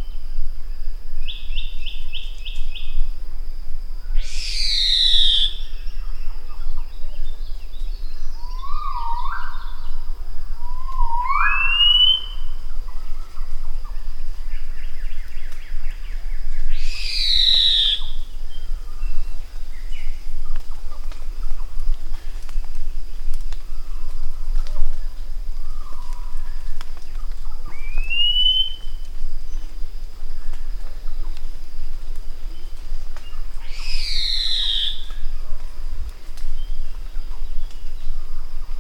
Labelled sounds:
Northern Scrub Robin (Drymodes superciliaris)